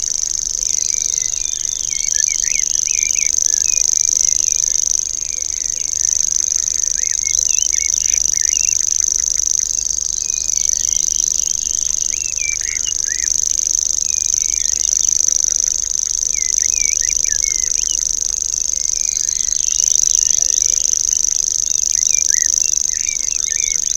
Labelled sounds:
Common Grasshopper Warbler (Locustella naevia)
- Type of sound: song